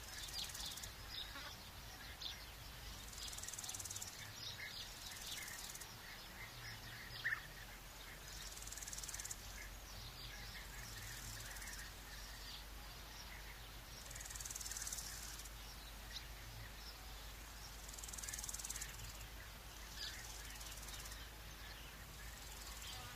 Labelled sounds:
European Bee-eater (Merops apiaster)